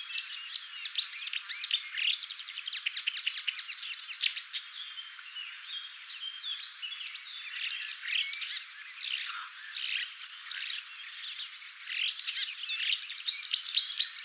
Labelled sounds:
Marsh Warbler (Acrocephalus palustris)
- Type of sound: song